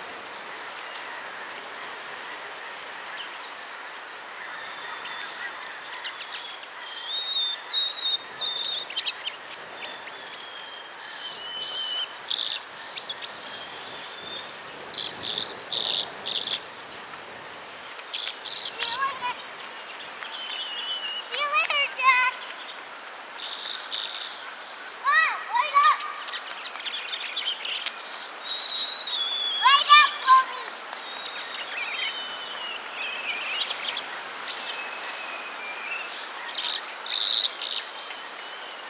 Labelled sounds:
Harris's Sparrow (Zonotrichia querula)